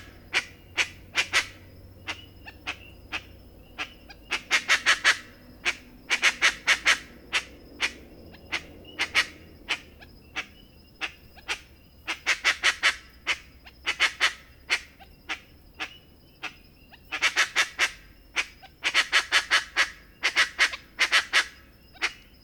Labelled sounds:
Speckled Chachalaca (Ortalis guttata)
- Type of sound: call